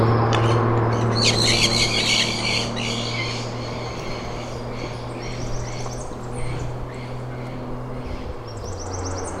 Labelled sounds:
Fiery-shouldered Parakeet (Pyrrhura egregia)
- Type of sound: flight call
- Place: La Escalera - Canaima National Park - Venezuela, Venezuela
- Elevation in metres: 1400
- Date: 2017-01-29 07:00